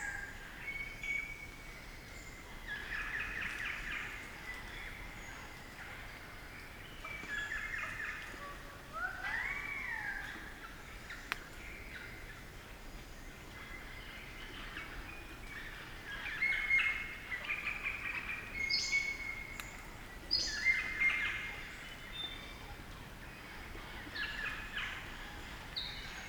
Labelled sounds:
Crimson Rosella (Platycercus elegans)